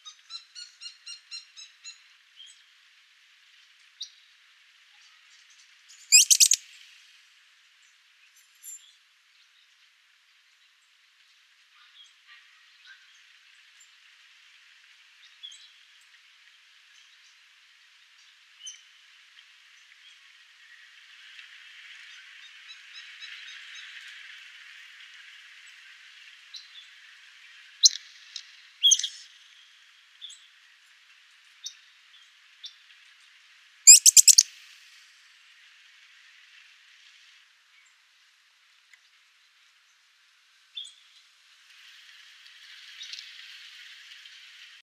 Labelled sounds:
Violet-crowned Hummingbird (Leucolia violiceps)
- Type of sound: call